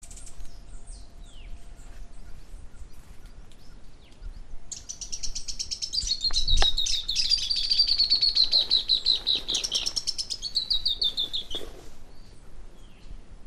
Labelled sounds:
Russet-mantled Softtail (Thripophaga berlepschi)
- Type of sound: song
- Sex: female, male
- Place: road to Balsas just above Leimebamba, Amazonas, Peru
- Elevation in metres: 2800
- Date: 2013-06-15 08:00